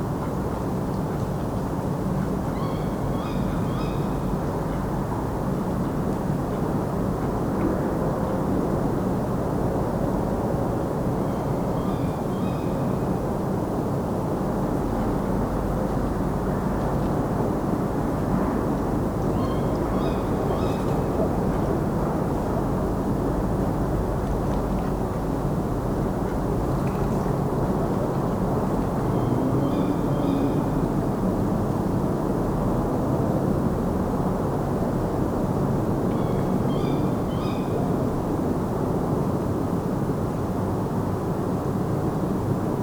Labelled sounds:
Tawny Owl (Strix aluco)